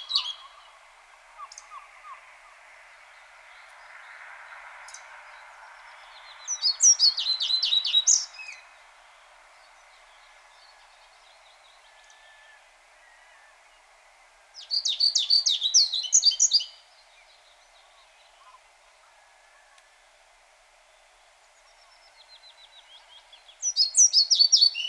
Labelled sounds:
European Pied Flycatcher (Ficedula hypoleuca)